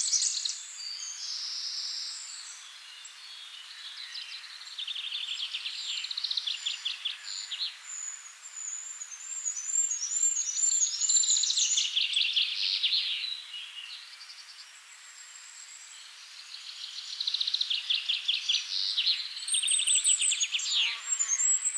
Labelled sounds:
Goldcrest (Regulus regulus)
- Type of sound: song